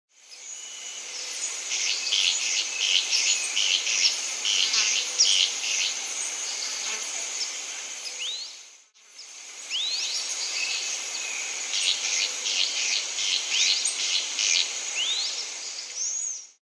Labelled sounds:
Masked Tityra (Tityra semifasciata)
- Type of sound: call
- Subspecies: nigriceps
- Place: Esmeraldas: Playa de Oro, village and vicinity, Río Santiago, Ecuador
- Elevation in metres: 60
- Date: 1996-06-21